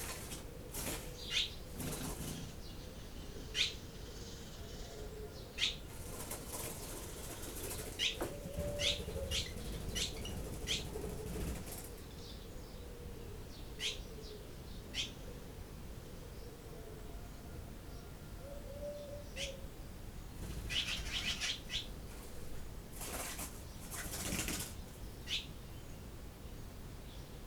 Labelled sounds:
Barn Swallow (Hirundo rustica)